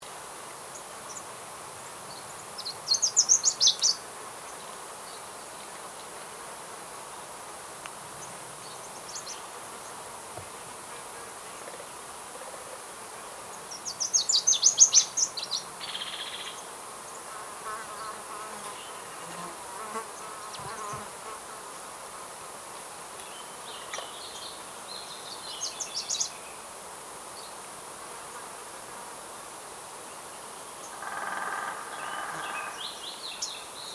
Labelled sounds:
Nashville Warbler (Leiothlypis ruficapilla)
- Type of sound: song, subsong
- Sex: male
- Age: adult
- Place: Carson City, Douglas County, Nevada, United States
- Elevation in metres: 2400
- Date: 2021-07-07 09:00
- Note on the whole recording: About 7m away in shrubby, dry riparian area. Seemed like a kind of sub-song